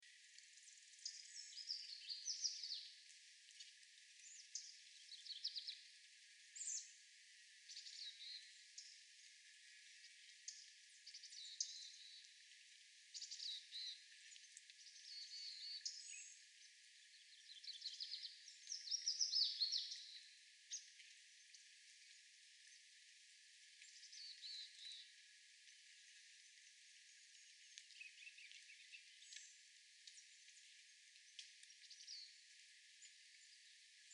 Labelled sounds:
Red-faced Warbler (Cardellina rubrifrons)
- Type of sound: song
- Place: Coconino National Forest (near Payson), Coconino County, Arizona, United States
- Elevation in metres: 2200
- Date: 2019-08-24 07:14